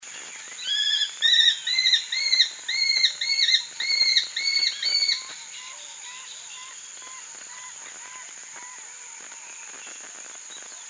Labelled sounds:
Aplomado Falcon (Falco femoralis)
- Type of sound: call
- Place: 20km south of Calabozo, Guárico, Venezuela
- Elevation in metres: 100
- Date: 2005-10-16 14:00
- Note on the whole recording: A juvenile. Second interval shortened